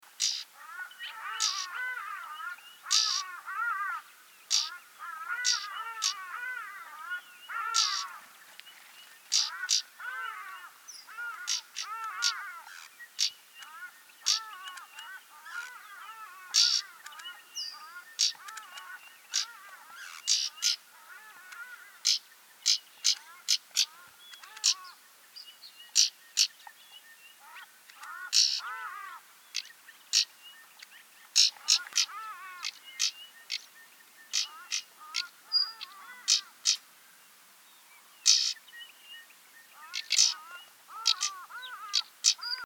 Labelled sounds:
African Stonechat (Saxicola torquatus)
- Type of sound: call
- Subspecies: oreobates
- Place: Matatiele reserve highlands, Matatiele Local Municipality, Alfred Nzo, Eastern Cape, South Africa
- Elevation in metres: 2000
- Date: 2019-11-13 06:08